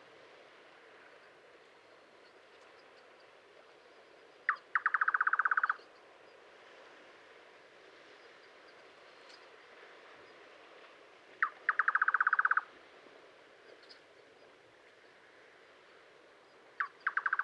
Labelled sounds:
Madagascar Nightjar (Caprimulgus madagascariensis)
- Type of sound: song